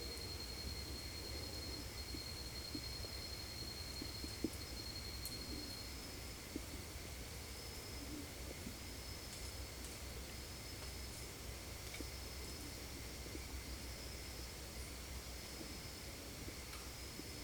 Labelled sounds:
Black-banded Owl (Strix huhula)